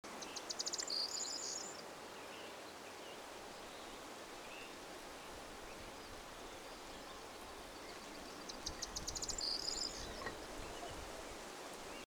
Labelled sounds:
Corn Bunting (Emberiza calandra)
- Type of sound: song
- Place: Inowłódz, Dolina Pilicy, Poland
- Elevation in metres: 180
- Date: 2012-06-09 10:38